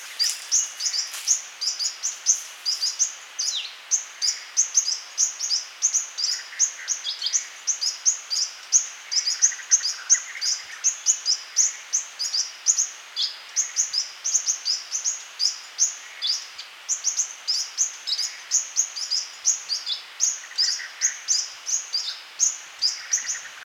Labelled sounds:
White-tailed Crested Flycatcher (Elminia albonotata)